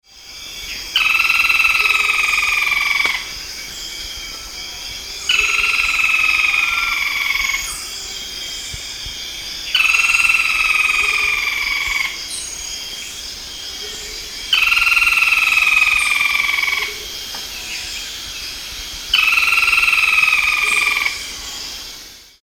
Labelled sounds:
Olive-backed Foliage-gleaner (Automolus infuscatus)
- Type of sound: song
- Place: Amazon Manu Lodge, Madre de Dios, Peru
- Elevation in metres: 260
- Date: 2011-09-30 5:21
- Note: Not seen, but seemed to be about 8 m. off ground. Terra firme